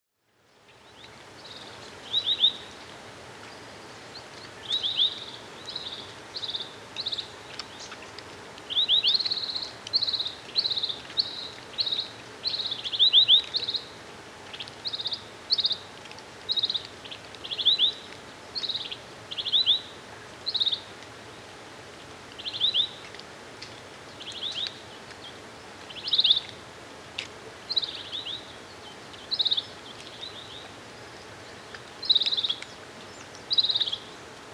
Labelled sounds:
Long-tailed Minivet (Pericrocotus ethologus)
- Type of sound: call
- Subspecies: laetus
- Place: Polangpati, Rasuwa, Bagmati Province, Nepal
- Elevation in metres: 3100
- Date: 2023-03-05 10:00